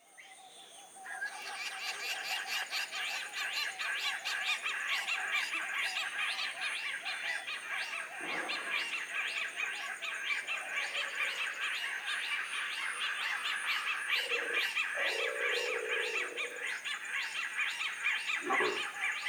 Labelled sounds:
Blackcap Babbler (Turdoides reinwardtii)
- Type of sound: call
- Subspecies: reinwardtii
- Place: Wassadou, Tambacounda, Senegal
- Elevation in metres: 10
- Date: 2018-06-16 19:30
- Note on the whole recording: A group calling at start of recording and at end (02:19), at dusk by riverside. White-backed Night Heron calling/singing five times (0:12, 0:30, 1:45, 2:10, 2:48), Guinea Baboons calling from night roost in trees nearby